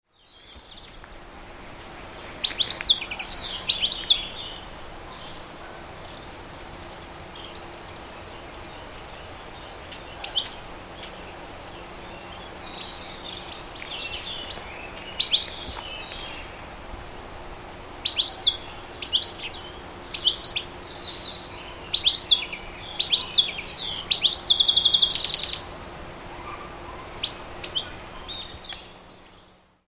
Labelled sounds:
European Goldfinch (Carduelis carduelis)
- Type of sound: song
- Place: Enseada de Espiñeiro, Arousa, Pontevedra, Galicia, Spain
- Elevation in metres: 0
- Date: 2021-04-18 13:30